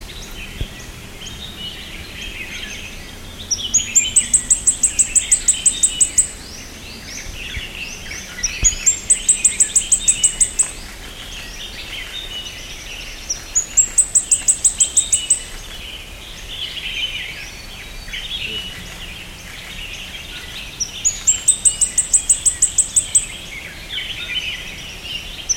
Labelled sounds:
Plain Flowerpecker (Dicaeum minullum)
- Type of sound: call, song
- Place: Hong Kong, China
- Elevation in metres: 200
- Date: 2020-03-07 09:30